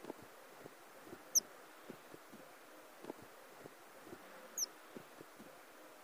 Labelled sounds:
Eurasian Blue Tit (Cyanistes caeruleus)
- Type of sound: call
- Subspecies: caeruleus
- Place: IJsselstein, IJsselstein, Utrecht, Netherlands
- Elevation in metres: 0
- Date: 2020-05-02 09:12
- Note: This call was given when collecting material for the nest